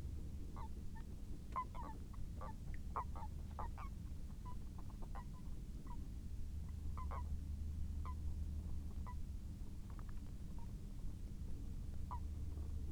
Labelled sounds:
Common Toad (Bufo bufo)
- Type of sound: advertisement call